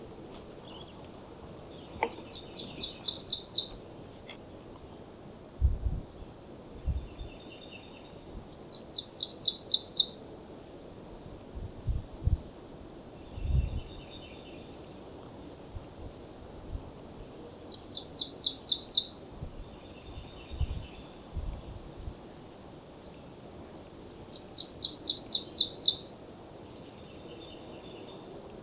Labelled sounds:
Prothonotary Warbler (Protonotaria citrea)
- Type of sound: song
- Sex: male
- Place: Lettuce Lake Park, Hillsborough County, Tampa, Florida, United States
- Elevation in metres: 10
- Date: 2018-05-01 11:00
- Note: Natural vocalizations Recorded using Nokia Lumia 635 with Audio Recorder HiFi app; edited with Audacity: noise reduction and volume amplification